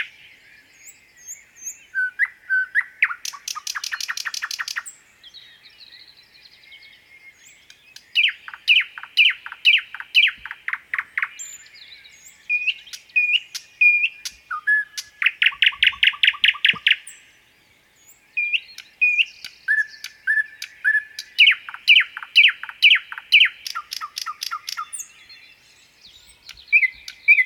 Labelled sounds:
Thrush Nightingale (Luscinia luscinia)
- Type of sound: song